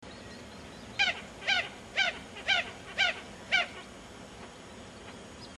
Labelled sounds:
Red-gartered Coot (Fulica armillata)
- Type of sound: song
- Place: Minas, Uruguay
- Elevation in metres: 00
- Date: 2006-11-04 9:05